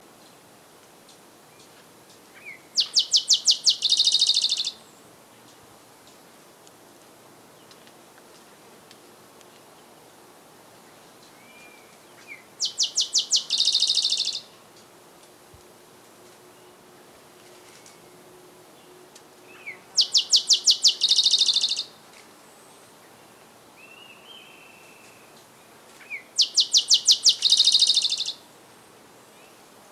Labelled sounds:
Collared Towhee (Pipilo ocai)
- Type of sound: song
- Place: Floripondio road, Volcan de Nieve, Jalisco 2400 -, Mexico
- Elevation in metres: 2600
- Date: 2002-03-25 12:00